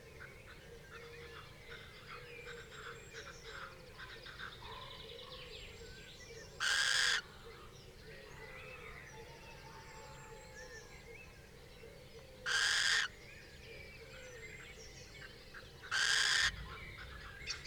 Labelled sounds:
Little Owl (Athene noctua)
- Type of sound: call